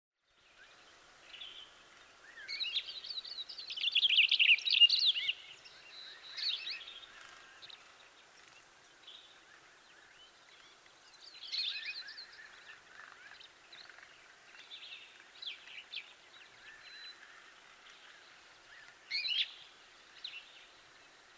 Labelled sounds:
Cassin's Finch (Haemorhous cassinii)
- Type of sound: call, song
- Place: Mono Lake, south end, California, United States
- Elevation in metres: 2000
- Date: 2013-05-15 09:25